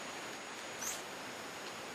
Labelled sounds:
Rufous-breasted Hermit (Glaucis hirsutus)
- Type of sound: flight call
- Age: adult
- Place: Alta floresta eventos - Samambaia - UFG, Brazil
- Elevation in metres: 750
- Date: 2023-08-12 8:01
- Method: in the hand